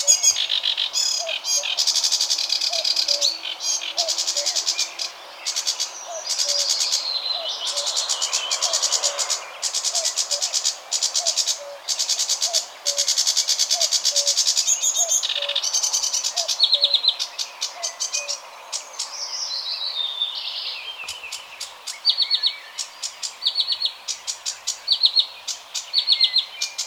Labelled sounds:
Sedge Warbler (Acrocephalus schoenobaenus)
- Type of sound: song